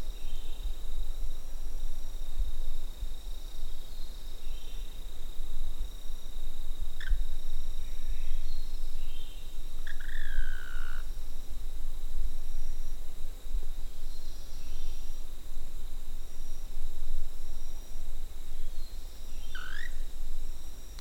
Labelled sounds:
Northern Bentbill (Oncostoma cinereigulare)
- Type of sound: song